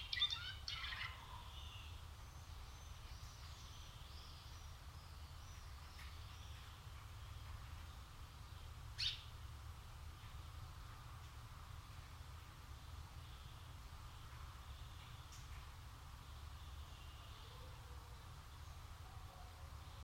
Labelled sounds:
Red-rumped Swallow (Cecropis daurica)